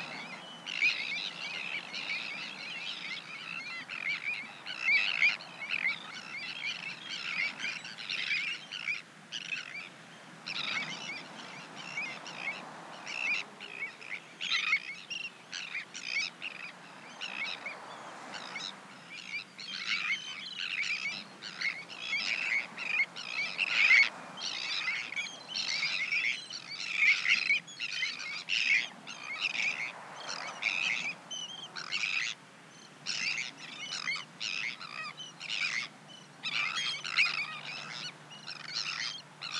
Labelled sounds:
Sandwich Tern (Thalasseus sandvicensis)
- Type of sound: flight call